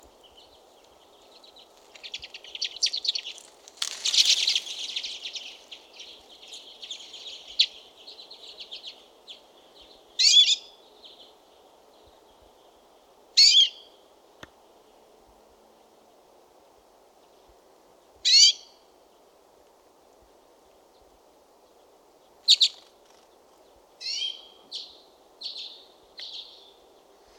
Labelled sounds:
Common Redpoll (Acanthis flammea)
- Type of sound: call
- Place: Stensjön, Bjuråker, Hälsingland, Sweden
- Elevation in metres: 320
- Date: 2019-10-31 08:50